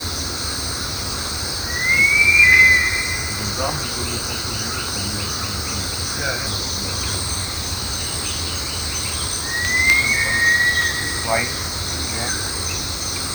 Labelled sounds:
African Harrier-Hawk (Polyboroides typus)
- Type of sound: call
- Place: Amani, Muheza, Tanga Region, Tanzania
- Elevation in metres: 900
- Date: 2021-02-21 05:30